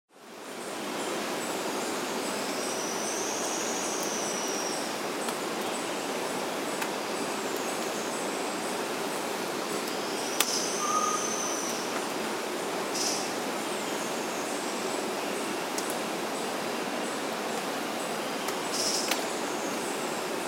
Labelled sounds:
Sharp-tailed Streamcreeper (Lochmias nematura)
- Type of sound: call, song
- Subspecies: sororius
- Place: Copalinga Lodge, Zamora, Zamora Chinchipe, Ecuador
- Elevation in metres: 950
- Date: 2014-04-26 06:30